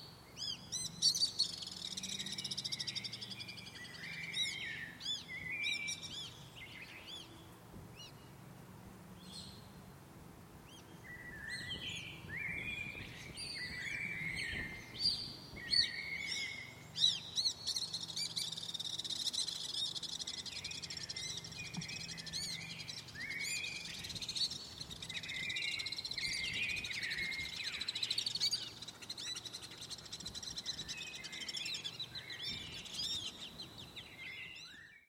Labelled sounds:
Alpine Swift (Tachymarptis melba)
- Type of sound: flight call